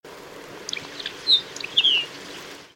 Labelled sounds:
Lapland Longspur (Calcarius lapponicus)
- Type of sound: call, flight call
- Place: Lierne, Trøndelag, Norway
- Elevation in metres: 340
- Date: 2020-05-20 19:10